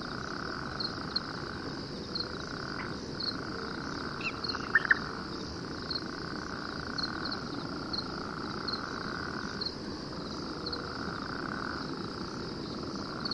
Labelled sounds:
Lichtenstein's Sandgrouse (Pterocles lichtensteinii)